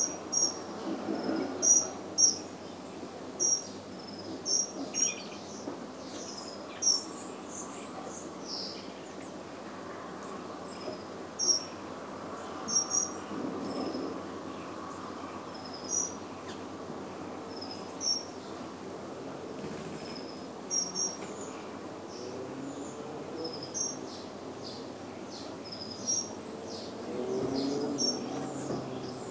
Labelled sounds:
Dunnock (Prunella modularis)
- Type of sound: call